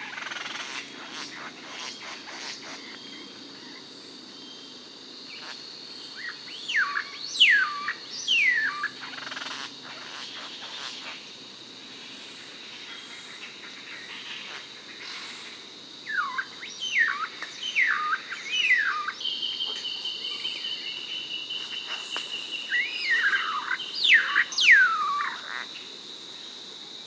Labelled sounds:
Satin Bowerbird (Ptilonorhynchus violaceus)
- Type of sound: display